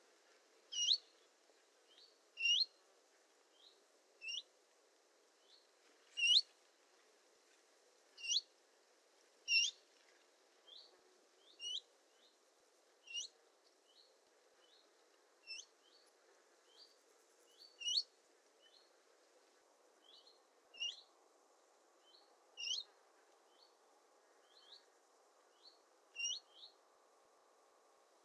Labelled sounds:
Willow Warbler (Phylloscopus trochilus)
- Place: Ombrée d'Anjou, Maine-et-Loire, Pays de la Loire, France
- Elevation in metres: 70
- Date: 2020-08-04 16:30